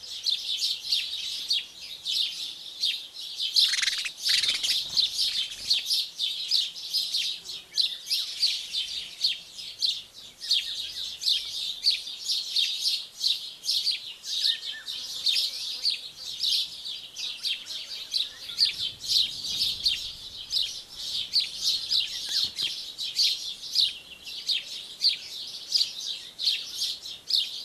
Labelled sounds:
House Sparrow (Passer domesticus)